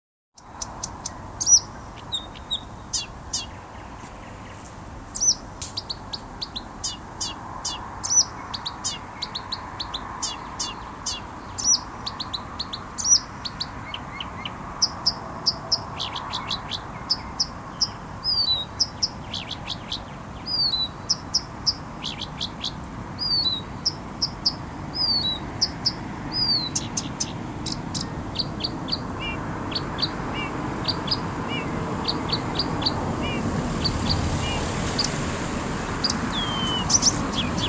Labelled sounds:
Marsh Warbler (Acrocephalus palustris)
- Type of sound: song
- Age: adult
- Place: Etu-Viikki, Helsinki, Uusimaa, Finland
- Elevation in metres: 0
- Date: 2019-05-21 03:00
- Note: Sang in a small bush between the road and the fields